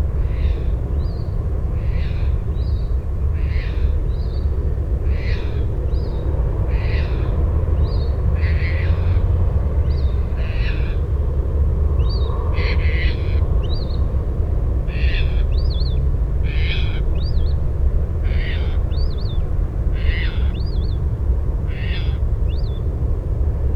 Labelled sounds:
Caspian Tern (Hydroprogne caspia)
- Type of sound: nocturnal flight call